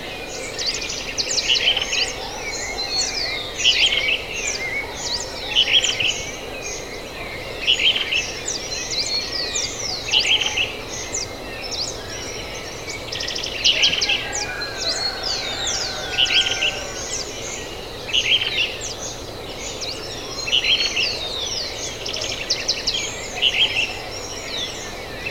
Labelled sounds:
Large Elaenia (Elaenia spectabilis)
- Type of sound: dawn song